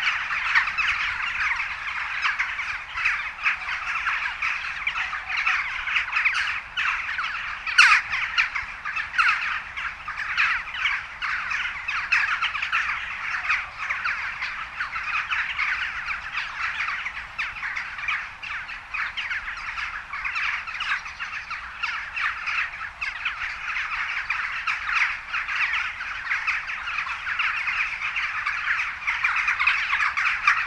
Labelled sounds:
Western Jackdaw (Coloeus monedula)
- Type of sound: call